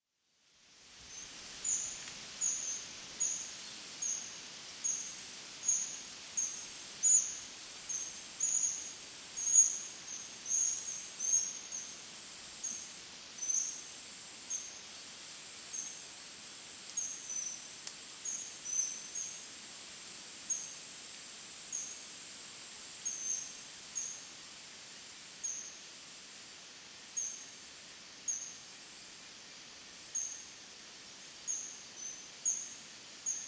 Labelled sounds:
Azure Kingfisher (Ceyx azureus)
- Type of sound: call
- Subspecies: azureus
- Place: Stewart Creek Valley, Queensland, Australia
- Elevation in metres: 20
- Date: 2013-11-07 08:30